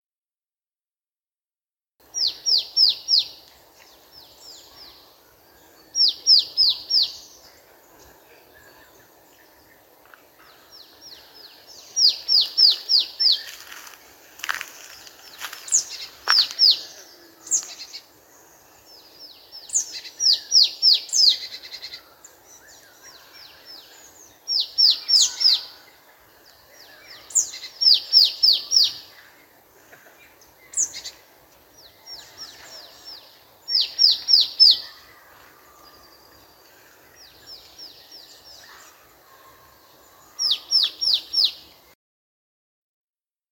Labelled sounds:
Marsh Tit (Poecile palustris)
- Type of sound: call, song
- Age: adult
- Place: Gunnestorps Mosse, Gothenburg, Sweden
- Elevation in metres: 30
- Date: 2023-02-15 12:00
- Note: Looking for the Eurasian pygmy owl and I hear the Marsh Tit and another Marsh Tit replying. Recorded with my phone as I had forgot my ZOOM H5 in the car. Recorded on my way back to the car, I discovered that I had forgot to put the battery in my camera. So I did not want to stay if I would have spot the owl without batteries